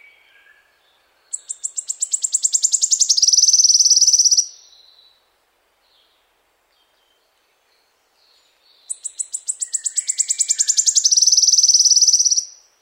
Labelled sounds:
Wood Warbler (Phylloscopus sibilatrix)
- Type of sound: song